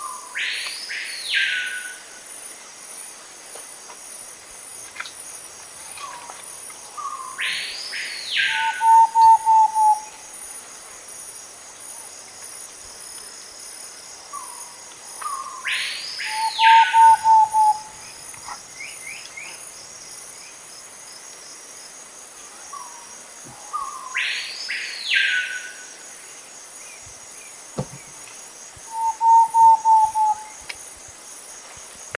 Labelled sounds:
Thrush-like Antpitta (Myrmothera campanisona)
- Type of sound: song